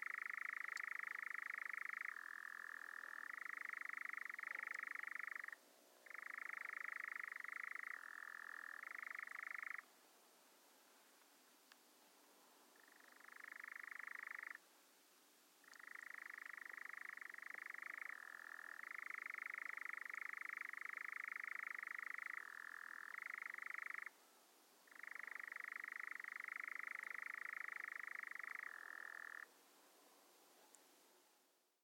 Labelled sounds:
European Nightjar (Caprimulgus europaeus)